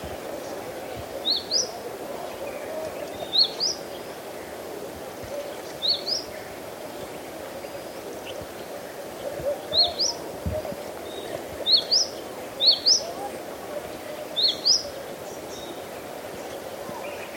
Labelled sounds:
Indian Robin (Copsychus fulicatus)
- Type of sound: song